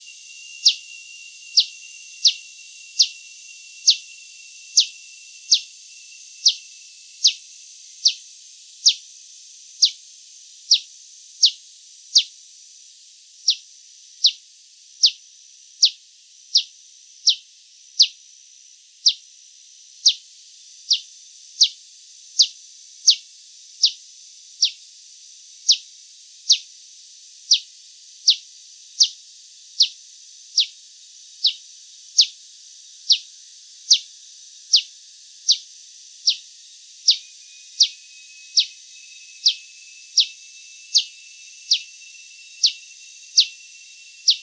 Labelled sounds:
Rufescent Prinia (Prinia rufescens)
- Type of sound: call
- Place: Mae Wong, Kumpangpet, Thailand
- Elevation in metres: 1300
- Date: 2020-09-18 07:30